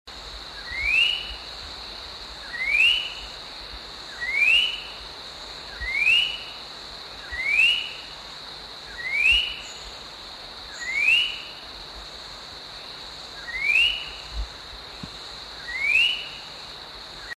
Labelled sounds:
Black-winged Monarch (Monarcha frater)
- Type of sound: call
- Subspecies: frater
- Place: Arfak Mountains, Vogelkop, Papua, Indonesia